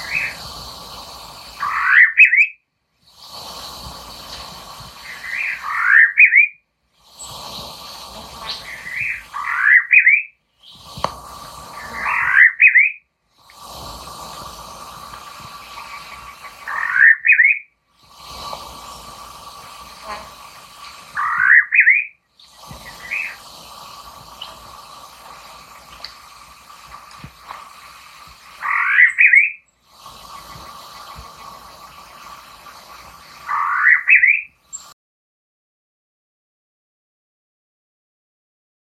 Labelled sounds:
Malayan Laughingthrush (Trochalopteron peninsulae)
- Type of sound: song